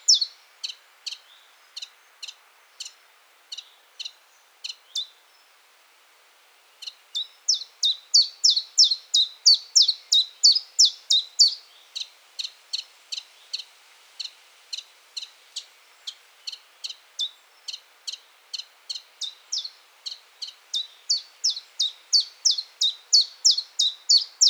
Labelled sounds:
Common Chiffchaff (Phylloscopus collybita)